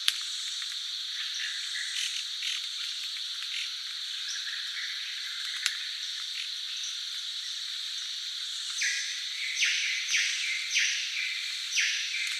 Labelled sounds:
Tanzanian Illadopsis (Illadopsis distans)
- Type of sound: call, song
- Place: Amani_East_Usambara_02_Tanzania, Tanzania
- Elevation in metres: 898
- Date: 2022-05-17 11:57